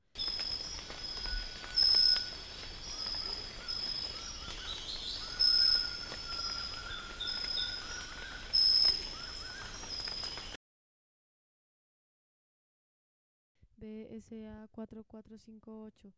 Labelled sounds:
Great Tinamou (Tinamus major)
- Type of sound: song
- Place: PNN Chiribiquete, Solano, Caquetá, Colombia
- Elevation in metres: 350
- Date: 2000-01-01